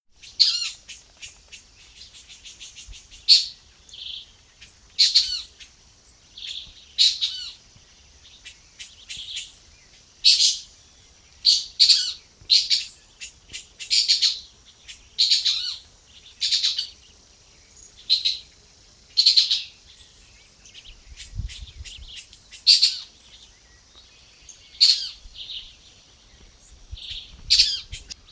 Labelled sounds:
Pale-browed Treehunter (Cichlocolaptes leucophrus)
- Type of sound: call
- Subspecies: holti
- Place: Mata do Pessetti, Morro Grande, Santa Catarina, Brazil
- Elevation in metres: 80
- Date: 2014-12-17 09:30
- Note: Three individuals foraging on bromeliads